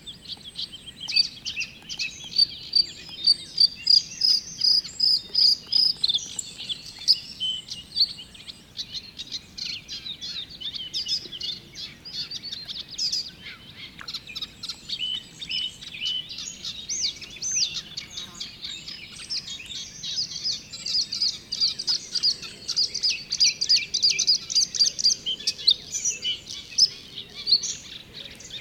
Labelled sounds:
Bluethroat (Luscinia svecica)
- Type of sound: song